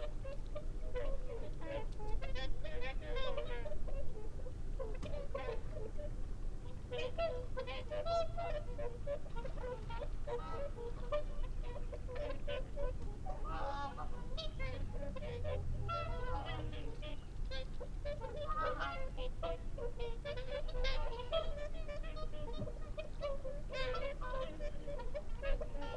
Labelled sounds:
Whooper Swan (Cygnus cygnus)